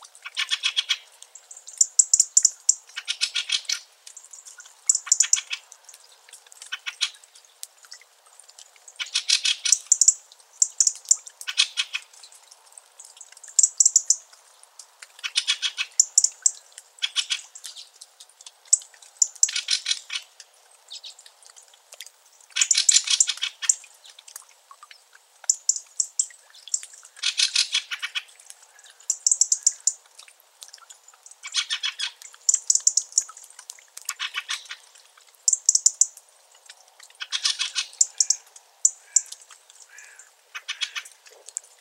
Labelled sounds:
Fieldfare (Turdus pilaris)
- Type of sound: call